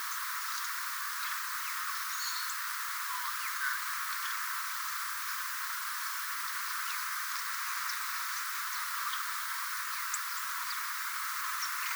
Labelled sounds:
Cliff Parakeet (Myiopsitta luchsi)
- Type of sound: call